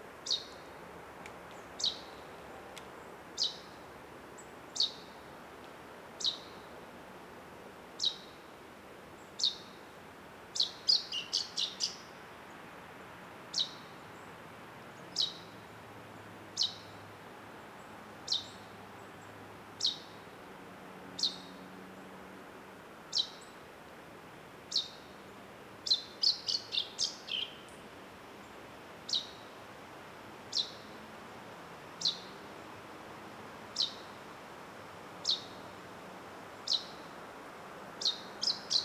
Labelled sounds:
Common Chaffinch (Fringilla coelebs)